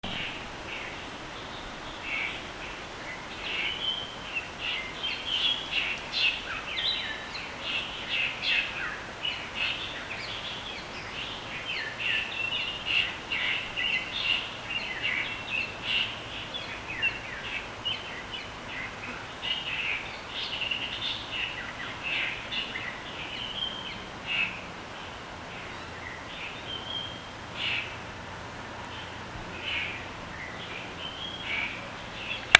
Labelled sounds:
Southern Marquesan Reed Warbler (Acrocephalus mendanae)
- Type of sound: call
- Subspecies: mendanae
- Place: Atuona, Hiva Oa, Marquesas Is., French Polynesia, France
- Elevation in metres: 30
- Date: 2011-02-01 14:00